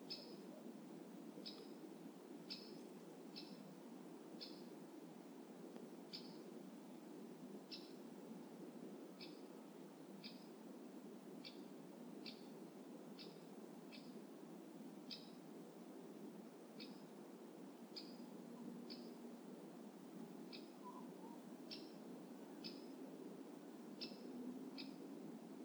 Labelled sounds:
Great Spotted Woodpecker (Dendrocopos major)
- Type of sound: alarm call